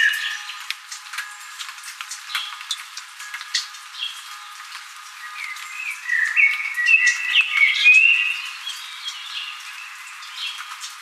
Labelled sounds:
Common Blackbird (Turdus merula)
- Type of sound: song